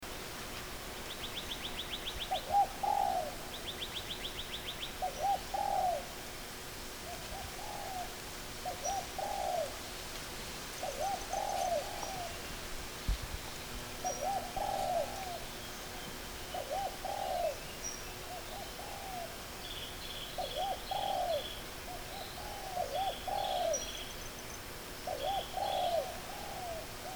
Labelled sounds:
Spotted Dove (Spilopelia chinensis)
- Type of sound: song
- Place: Andong Bor Community Forest, Oddar Meanchey Province, Cambodia
- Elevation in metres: 60
- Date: 2010-11-08 06:30